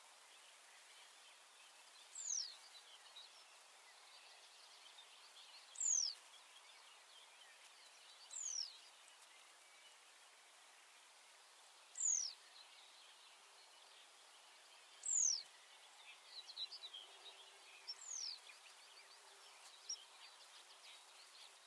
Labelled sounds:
Western Yellow Wagtail (Motacilla flava)
- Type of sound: call